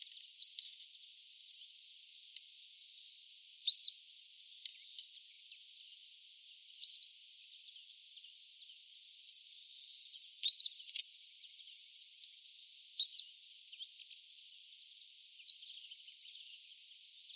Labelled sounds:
Western Yellow Wagtail (Motacilla flava)
- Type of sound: call
- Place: La Palme, Aude, Languedoc-Roussillon, France
- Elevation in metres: 60
- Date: 2013-06-07 08:00